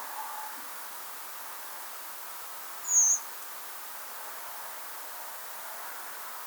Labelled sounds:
Redwing (Turdus iliacus)
- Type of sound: aberrant, flight call, nocturnal flight call
- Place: Ida Gerhard, Netherlands
- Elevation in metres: 10
- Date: 2020-10-12 00:33